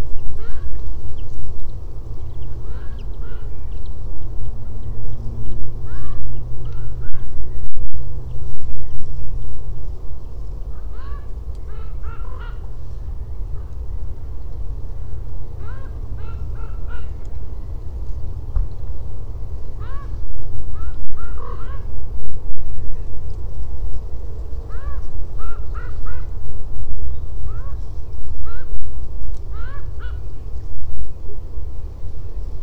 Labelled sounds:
Northern Raven (Corvus corax)
- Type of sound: flight call
- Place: Tacumshin Lake (East End), County Wexford, Ireland
- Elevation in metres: 0
- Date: 2023-01-29 09:00
- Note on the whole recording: Several passing over. Chat calls